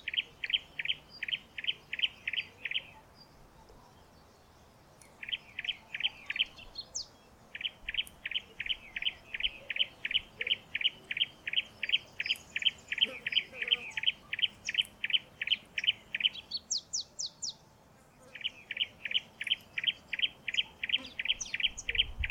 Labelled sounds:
Yellow-breasted Apalis (Apalis flavida)
- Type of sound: song